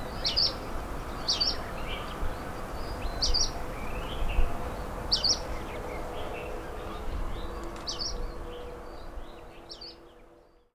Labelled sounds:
Hume's Leaf Warbler (Phylloscopus humei)
- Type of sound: call